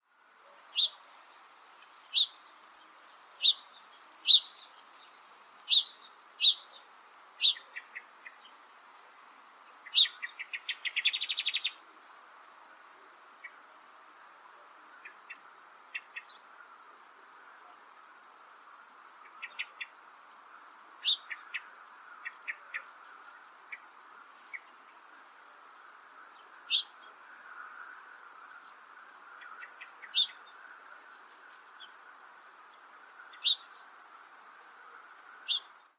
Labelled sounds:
House Sparrow (Passer domesticus)
- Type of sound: call
- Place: Rua Monte Castro, São vicente, Braga, Portugal
- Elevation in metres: 190
- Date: 2023-07-24 12:23